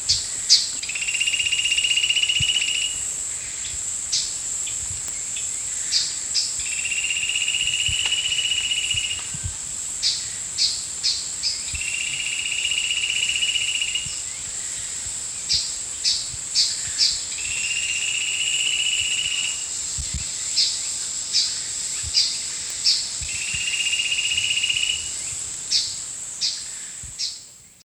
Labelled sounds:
Trilling Gnatwren (Ramphocaenus melanurus)
- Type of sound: song